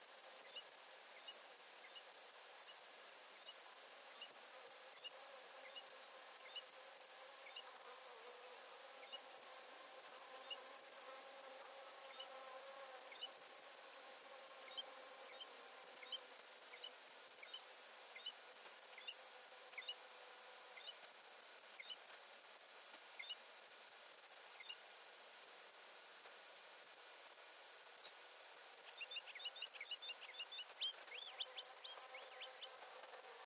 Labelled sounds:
American Golden Plover (Pluvialis dominica)
- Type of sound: call